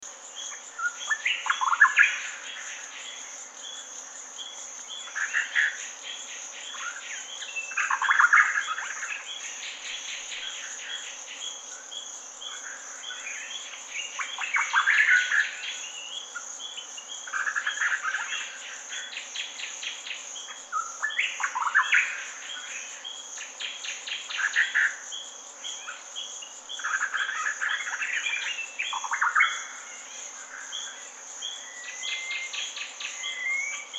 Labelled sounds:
Eastern Nicator (Nicator gularis)
- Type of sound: song
- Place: Mokwazi Forest, nr Chibaka, Nkhata Bay, Northern Region, Malawi
- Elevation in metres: 600
- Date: 2015-12-03 06:23